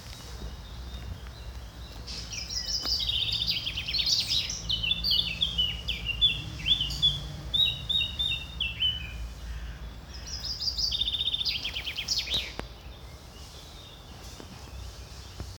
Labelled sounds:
Eurasian Blackcap (Sylvia atricapilla)
- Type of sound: song